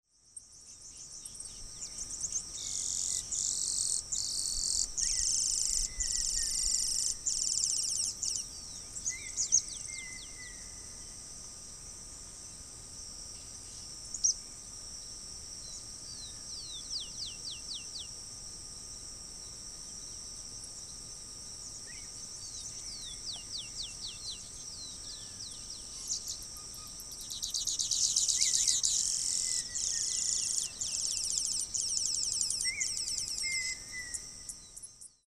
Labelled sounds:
Grassland Yellow Finch (Sicalis luteola)
- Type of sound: song
- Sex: male
- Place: Bom Jardim da Serra, Bom Jardim da Serra, Santa Catarina, Brazil
- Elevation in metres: 1400
- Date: 2014-11-20 18:30
- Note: A male part of group of about 30 birds